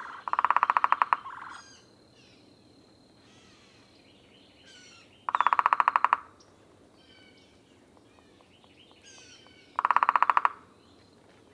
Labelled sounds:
Downy Woodpecker (Dryobates pubescens)
- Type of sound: drumming